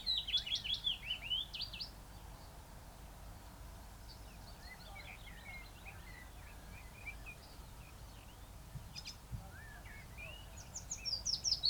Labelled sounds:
Willow Warbler (Phylloscopus trochilus)
- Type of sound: song